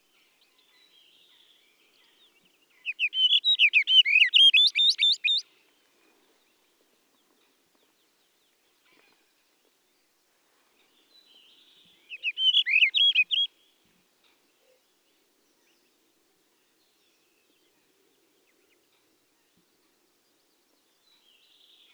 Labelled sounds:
Common Rock Thrush (Monticola saxatilis)
- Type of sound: song